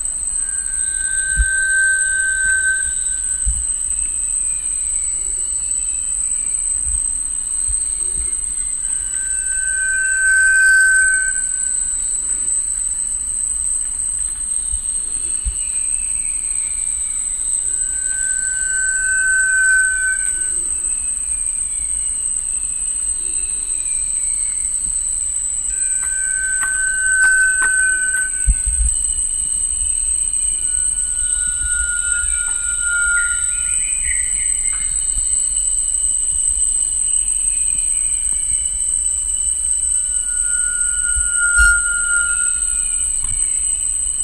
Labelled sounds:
Rail-babbler (Eupetes macrocerus)
- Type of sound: song